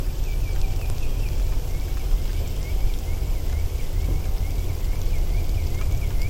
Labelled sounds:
Greater Yellowlegs (Tringa melanoleuca)
- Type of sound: song
- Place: Wood Buffalo (near Fort McMurray), Division No. 16, Alberta, Canada
- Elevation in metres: 260
- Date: 2015-05-08 22:00